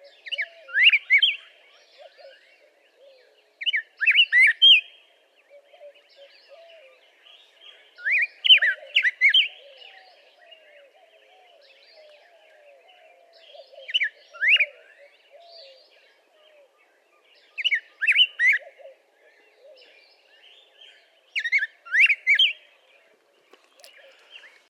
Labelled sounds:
Yellow Grosbeak (Pheucticus chrysopeplus)
- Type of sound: song